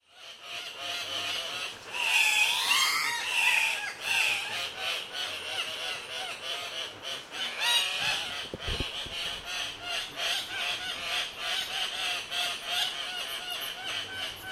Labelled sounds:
Andean Cock-of-the-rock (Rupicola peruvianus)
- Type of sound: call
- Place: Paz de las Aves, Pichincha, Ecuador
- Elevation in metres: 1800
- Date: 2016-07-21 06:30
- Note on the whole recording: Lekking birds at dawn